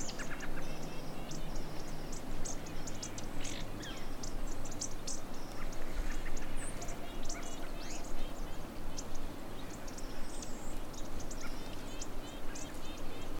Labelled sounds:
American Bushtit (Psaltriparus minimus)
- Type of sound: call